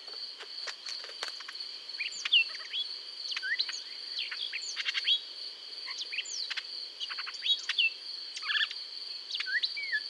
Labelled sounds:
Hooded Oriole (Icterus cucullatus)